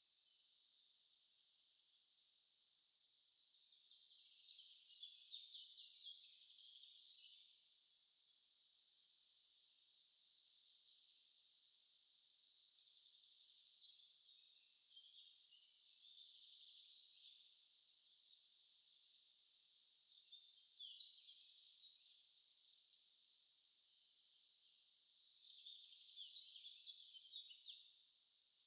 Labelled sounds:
Common Firecrest (Regulus ignicapilla)
- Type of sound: call